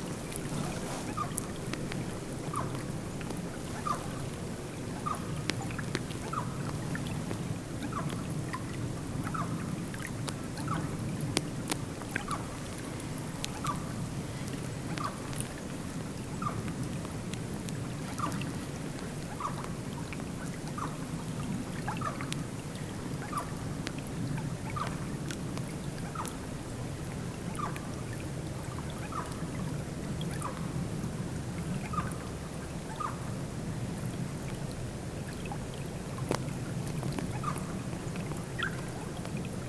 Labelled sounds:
Eurasian Jay (Garrulus glandarius)
- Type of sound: song